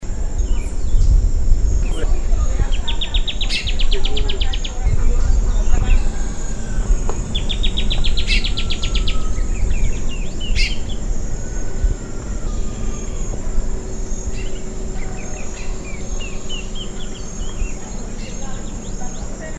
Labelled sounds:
Pacific Antwren (Myrmotherula pacifica)
- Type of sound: song
- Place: Bahía Solano, Choco, Colombia
- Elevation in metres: 20
- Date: 2012-11-22 08:30